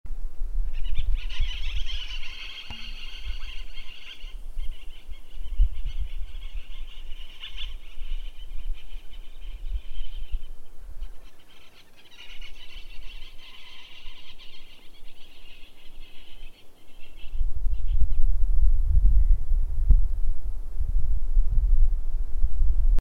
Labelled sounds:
Rufous-fronted Parakeet (Bolborhynchus ferrugineifrons)
- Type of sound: flight call
- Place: Los Nevados NP, above Manizales, Caldas, C Andes, Colombia
- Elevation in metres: 3600
- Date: 2014-03-17 08:30